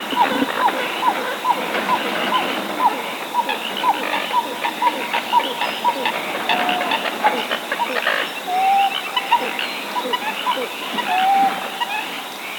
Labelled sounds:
Pied-billed Grebe (Podilymbus podiceps)
- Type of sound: song
- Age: adult
- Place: San Dimas Canyon, San Gabriel Mountains, Los Angeles County, California, United States
- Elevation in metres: 440
- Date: 2020-03-21 19:12
- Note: Heard calling on a reservoir in a deep canyon at dusk. Equipment: Sony PCM-M10 and a Sennheiser ME67 . Edits: trimmed and normalized to -3 dB